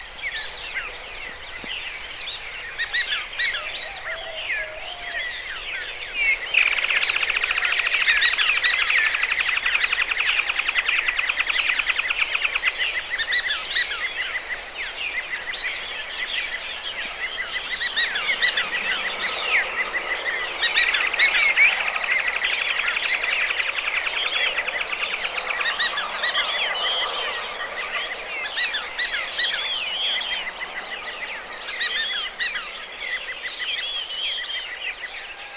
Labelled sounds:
White-whiskered Spinetail (Synallaxis candei)
- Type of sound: song
- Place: Posada Puente de Piedra, Falcon, Venezuela
- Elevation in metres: 0
- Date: 1997-07-05 06:00
- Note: ID certainty 90%. (Archiv. tape 60 side A track 32 seq. A)